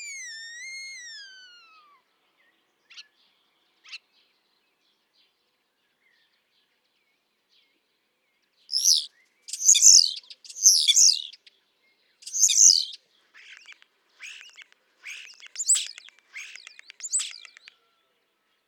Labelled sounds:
Common Starling (Sturnus vulgaris)
- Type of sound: song